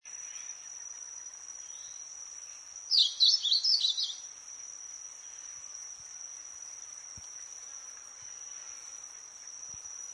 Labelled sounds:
Blackish-blue Seedeater (Amaurospiza moesta)
- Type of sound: song
- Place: Fazenda Baia de Pedra, Caceres, Mato Grosso, Brazil
- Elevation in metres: 110
- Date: 2008-02-24 09:30